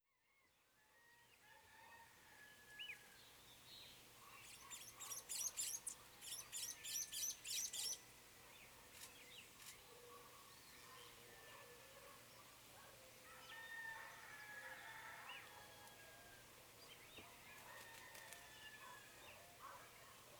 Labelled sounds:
Lesser Antillean Bullfinch (Loxigilla noctis)
- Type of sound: song
- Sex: male
- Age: adult
- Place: Cedar Village, Anguilla, United Kingdom
- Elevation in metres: 30
- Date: 2023-07-01 07:00
- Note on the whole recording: Nowhere near the UK!